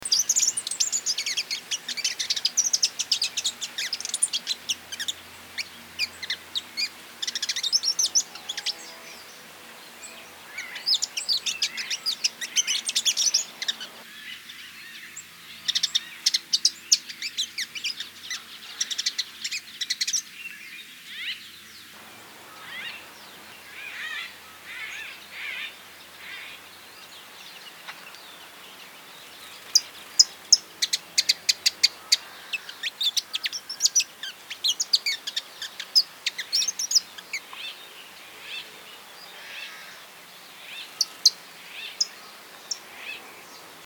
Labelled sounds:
Variable Sunbird (Cinnyris venustus)
- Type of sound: song
- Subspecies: falkensteini
- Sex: male
- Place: PDs Patch, W of Arusha, Arusha Region, Tanzania
- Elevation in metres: 1400
- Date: 2017-11-07 13:11